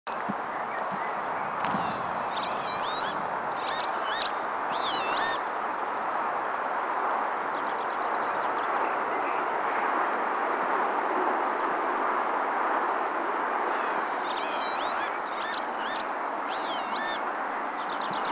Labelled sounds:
Northern Lapwing (Vanellus vanellus)
- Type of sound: call
- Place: Viersel, Antwerp, Flanders, Belgium
- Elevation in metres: 10
- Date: 2010-05-15 08:00